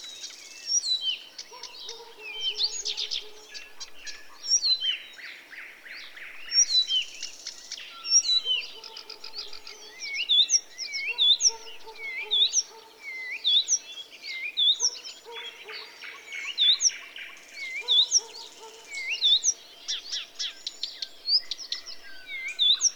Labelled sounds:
Blyth's Reed Warbler (Acrocephalus dumetorum)